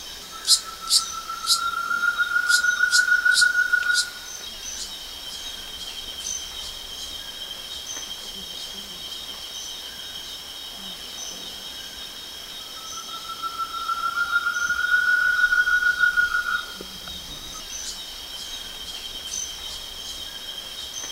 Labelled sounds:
Black-headed Antthrush (Formicarius nigricapillus)
- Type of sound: song